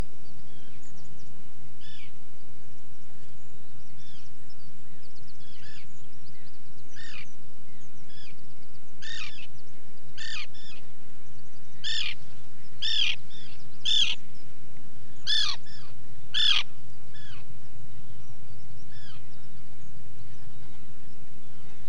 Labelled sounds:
Common Tern (Sterna hirundo)
- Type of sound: flight call
- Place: Carne, Wexford, County Wexford, Ireland
- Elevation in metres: 0
- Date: 2022-07-26 07:30